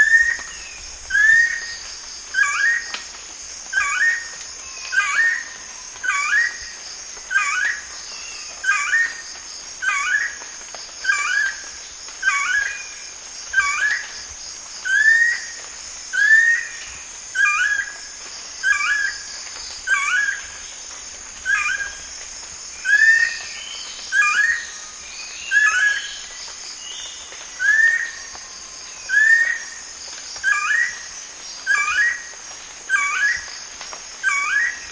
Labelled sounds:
Rufous-collared Kingfisher (Actenoides concretus)
- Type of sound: call